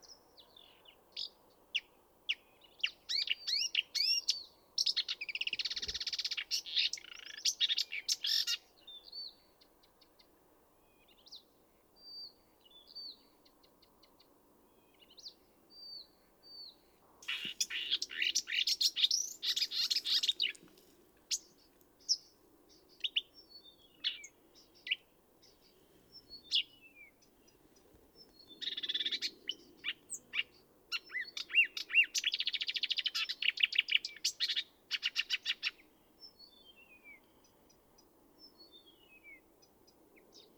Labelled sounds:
Marsh Warbler (Acrocephalus palustris)
- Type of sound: song